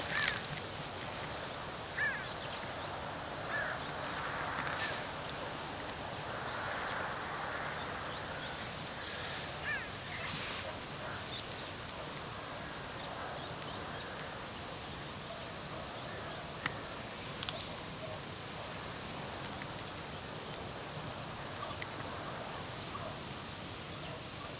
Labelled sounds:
Pin-tailed Sandgrouse (Pterocles alchata)
- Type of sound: call
- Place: Mas Chauvet / ISTRES, France
- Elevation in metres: 30
- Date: 2021-11-21 10:00